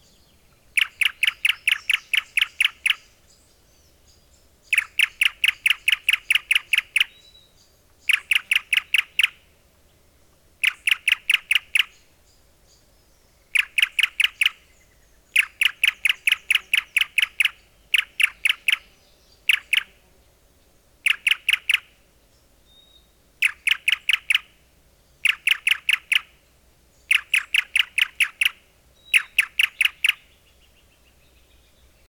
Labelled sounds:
Blue-backed Manakin (Chiroxiphia pareola)